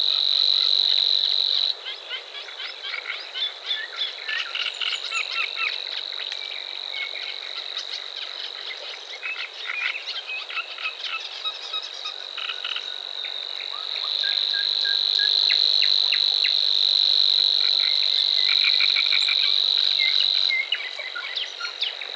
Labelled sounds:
Savi's Warbler (Locustella luscinioides)
- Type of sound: song